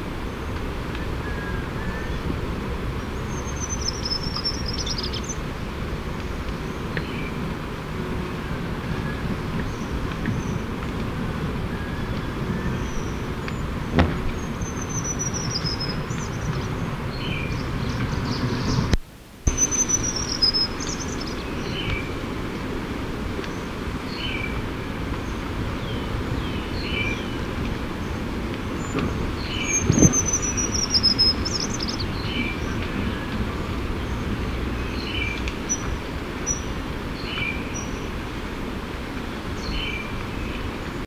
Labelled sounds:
Bluish Flowerpiercer (Diglossa caerulescens)